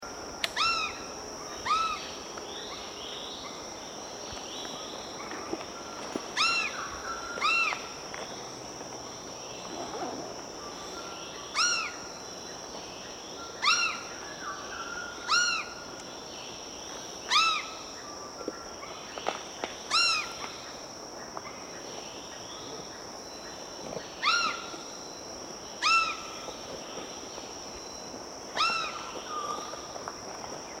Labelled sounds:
Grey Crow (Corvus tristis)
- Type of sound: call
- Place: lower trail above powerstation, Tabubil, Western Province, Papua New Guinea
- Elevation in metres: 550
- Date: 1996-08-09
- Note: Reference: NG4: 52:30-53:20